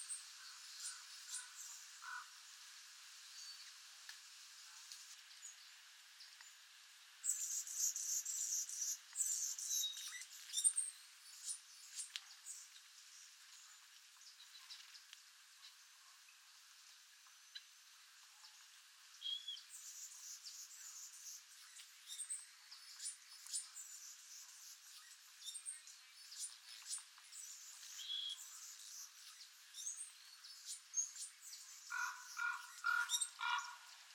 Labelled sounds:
Western Wood Pewee (Contopus sordidulus)
- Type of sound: call